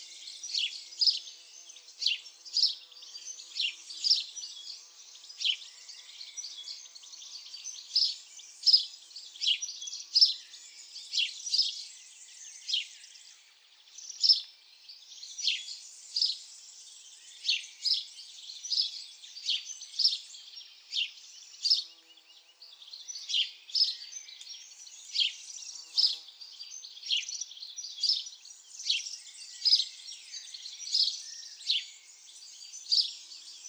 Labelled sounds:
House Sparrow (Passer domesticus)
- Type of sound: song
- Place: Arrondissement de Prades (near Arboussols), Pyrénées-Orientales, Occitanie, Marcevol, France
- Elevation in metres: 550
- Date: 2022-05-13 07:03